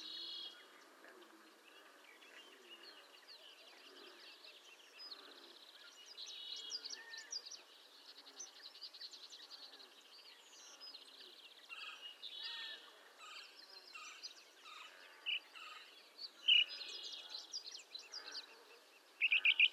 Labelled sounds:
Northern Mockingbird (Mimus polyglottos)
- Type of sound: song